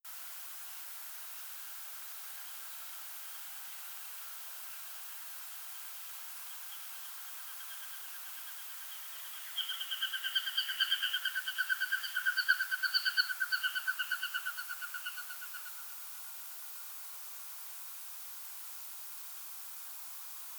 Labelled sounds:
Common Goldeneye (Bucephala clangula)
- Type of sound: wingbeats
- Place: Arnhem, Arnhem, Gelderland, Netherlands
- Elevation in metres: 10
- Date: 2019-10-29 03:05